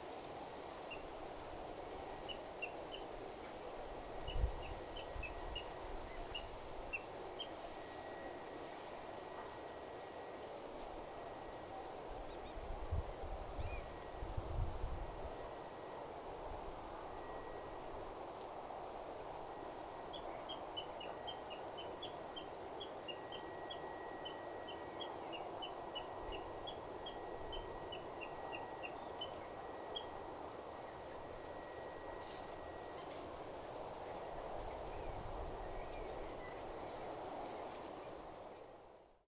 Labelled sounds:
Water Rail (Rallus aquaticus)
- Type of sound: call